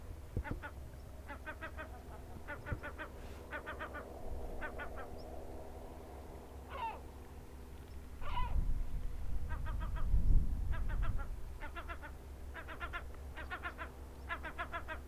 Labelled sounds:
Great Black-backed Gull (Larus marinus)
- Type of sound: alarm call
- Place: Rùm, Highland Council, Scotland, United Kingdom
- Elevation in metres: 30
- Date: 2021-07-21 08:20